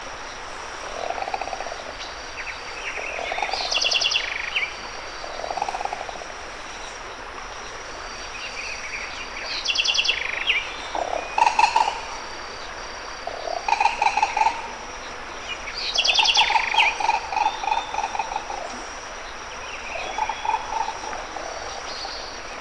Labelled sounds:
Green Ibis (Mesembrinibis cayennensis)
- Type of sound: call
- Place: Gran Sabana southern side, Bolivar 800 -, Venezuela
- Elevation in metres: 1000
- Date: 2002-07-30 07:00